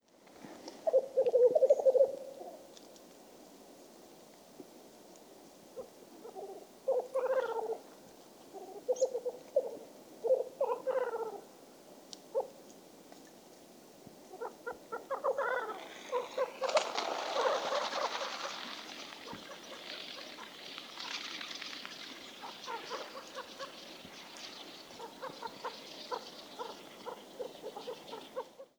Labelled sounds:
Black Grouse (Lyrurus tetrix)
- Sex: male
- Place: Svanamyran, Lycksele Municipality, Västerbottens län, Sweden
- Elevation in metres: 420
- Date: 2019-09-10 12:00